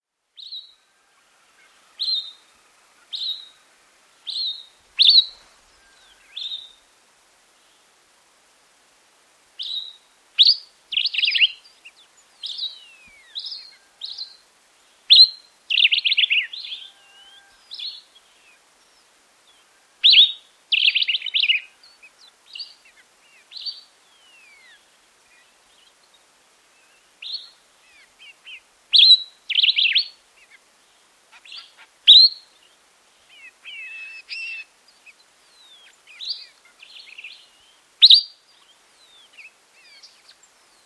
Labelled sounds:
Sombre Greenbul (Andropadus importunus)
- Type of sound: call, song
- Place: Sibuya Private Reserve, Port Alfred, Western District, Eastern Cape, South Africa
- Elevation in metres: 40
- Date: 2021-06-07 10:12
- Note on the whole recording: At least two birds calling in dense bush along a dry stream